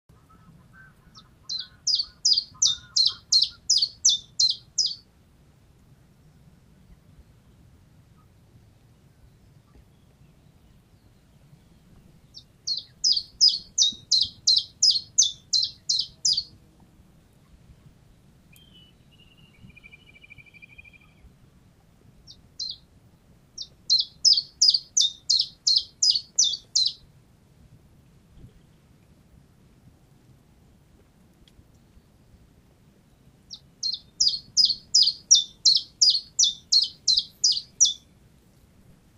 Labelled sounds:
Common Chiffchaff (Phylloscopus collybita)
- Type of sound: song
- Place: Oder-Spree (near Storkow (Mark)), Brandenburg, Germany
- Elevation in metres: 30
- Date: 2015-04-16 05:50